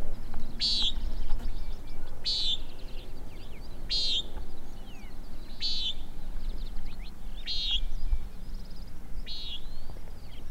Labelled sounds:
Common Nighthawk (Chordeiles minor)
- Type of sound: song